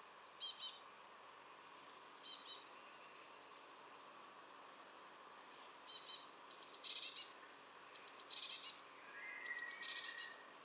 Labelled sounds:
Eurasian Blue Tit (Cyanistes caeruleus)